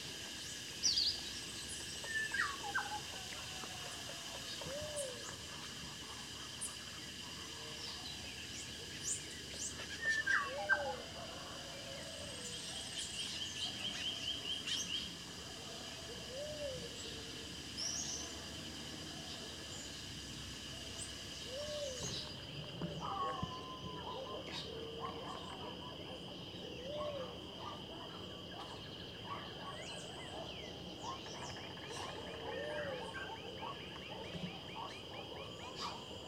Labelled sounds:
Yellow-tufted Dacnis (Dacnis egregia)